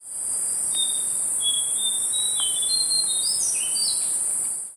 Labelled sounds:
Lesser Shortwing (Brachypteryx leucophris)
- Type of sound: song
- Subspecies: leucophris
- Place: Gede Pangrango National Park, West Java Province, Java, Indonesia
- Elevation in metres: 1700
- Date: 2014-07-12 09:00